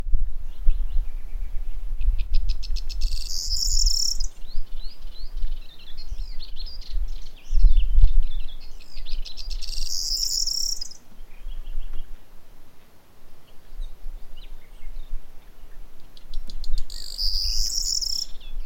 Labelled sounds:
Corn Bunting (Emberiza calandra)
- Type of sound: song
- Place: Alt Camp (near Querol), Tarragona, Catalonia, Spain
- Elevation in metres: 650
- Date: 2020-05-01 11:30